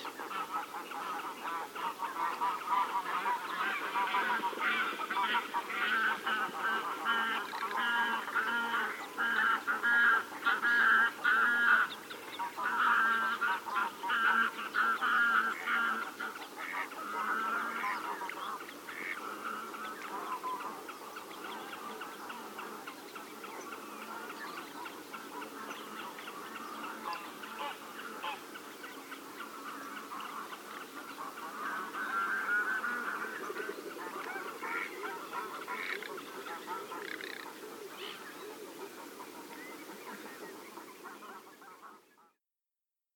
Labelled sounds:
Garganey (Spatula querquedula)